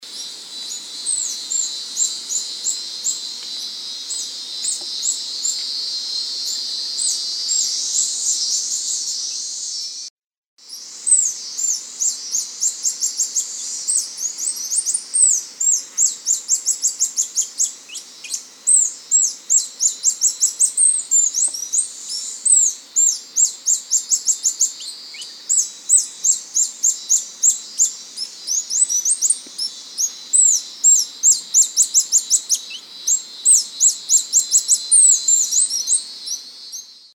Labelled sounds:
Reddish Hermit (Phaethornis ruber)
- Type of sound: song
- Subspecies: ruber
- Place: Estação Ecológica de Murici, Alagoas, Brazil
- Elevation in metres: 550
- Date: 2001-11-12 08:25
- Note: Humid forest. Two takes, natural and after playback